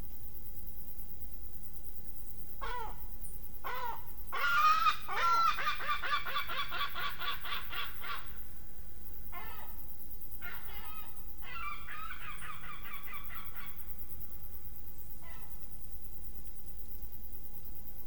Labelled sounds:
Kelp Gull (Larus dominicanus)
- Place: Estancilla, Valdivia, Chile
- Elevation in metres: 10
- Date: 2024-02-04 05:00
- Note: Passive acoustic monitoring